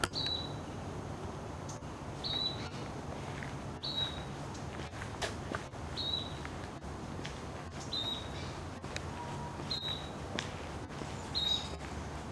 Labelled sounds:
Yellow-bellied Flycatcher (Empidonax flaviventris)
- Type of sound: song
- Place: Ciudad Merliot, Antiguo Cuscatlán, La Libertad, El Salvador
- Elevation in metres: 850
- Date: 2018-03-04 16:30